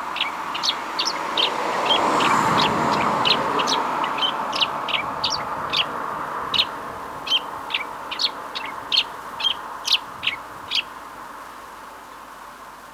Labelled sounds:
Yellow-throated Sparrow (Gymnoris xanthocollis)
- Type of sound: song